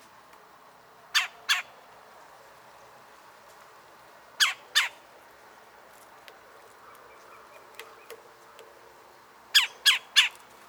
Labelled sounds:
Red-bellied Woodpecker (Melanerpes carolinus)
- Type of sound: call